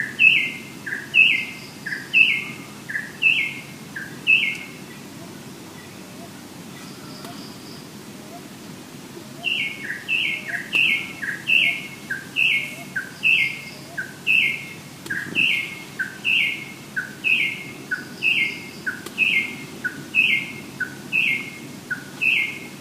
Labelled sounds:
Greater Racket-tailed Drongo (Dicrurus paradiseus)